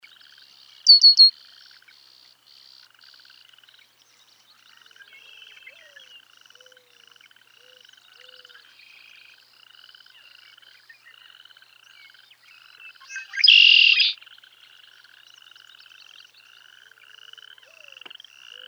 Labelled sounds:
Red-winged Blackbird (Agelaius phoeniceus)
- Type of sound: call, song
- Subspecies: arctolegus
- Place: Old Post No. 43 (near Fir Mountain), Division No. 3, Saskatchewan, Canada
- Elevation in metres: 850
- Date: 2014-06-07 20:07